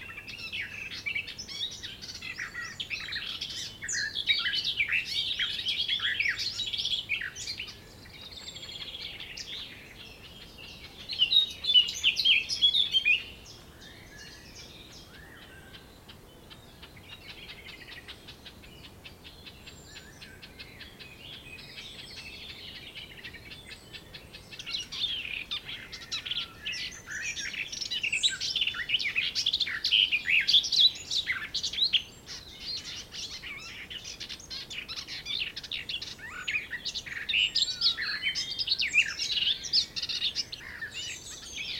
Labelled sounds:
Garden Warbler (Sylvia borin)
- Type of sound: song